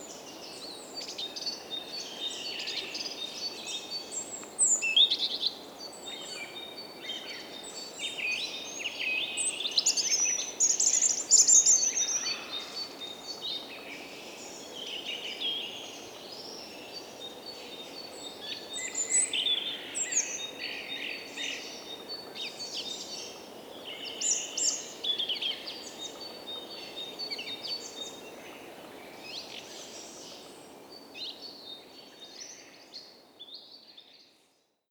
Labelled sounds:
European Robin (Erithacus rubecula)
- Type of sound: song